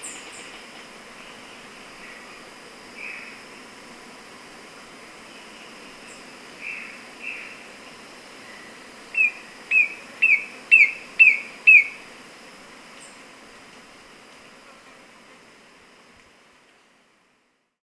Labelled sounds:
Narrow-billed Antwren (Formicivora iheringi)
- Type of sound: canto